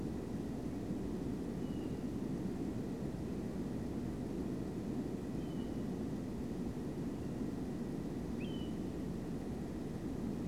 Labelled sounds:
European Golden Plover (Pluvialis apricaria)
- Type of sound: flight call, nocturnal flight call
- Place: Cimetière du Père Lachaise, France
- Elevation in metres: 90
- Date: 2024-02-03 4:51